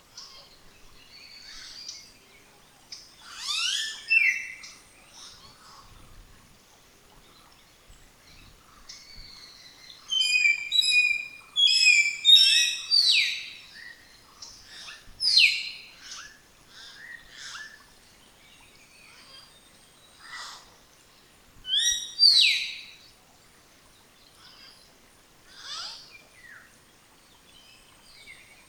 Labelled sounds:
Southern Hill Myna (Gracula indica)
- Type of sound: call